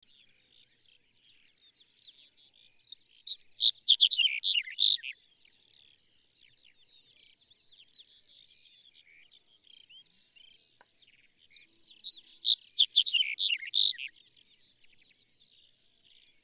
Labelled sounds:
Black-headed Bunting (Emberiza melanocephala)
- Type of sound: song
- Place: Kakheti, Georgia
- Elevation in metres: 550
- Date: 2009-06-03 10:30